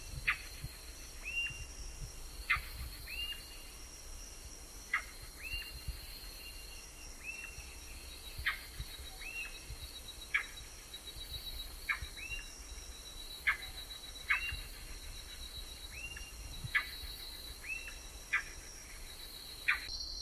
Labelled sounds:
Chestnut-crowned Foliage-gleaner (Automolus rufipileatus)
- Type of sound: call
- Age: adult
- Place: Camp Site Sepriato2, Cusco, coordinates-11.49, -72.47, Peru
- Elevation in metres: 400
- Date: 2007-07-19 15:30
- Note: Calls of one foliage-gleaner found in Guadua sarcocarpa bamboo. Identified by Dan Lane